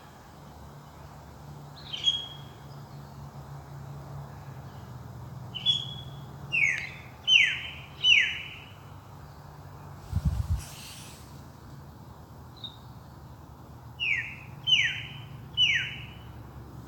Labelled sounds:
Australasian Figbird (Sphecotheres vieilloti)
- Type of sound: song
- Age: adult
- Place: Berrimah, City of Darwin, Northern Territory, Australia
- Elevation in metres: 40
- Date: 2022-09-07 17:17